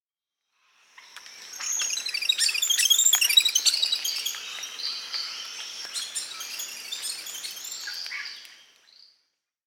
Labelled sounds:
Grey Fantail (Rhipidura albiscapa)
- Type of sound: call, song
- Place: Royal National Park (near Wollongong), New South Wales, Australia
- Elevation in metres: 40
- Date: 2013-09-02 07:00
- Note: Squeaky chattering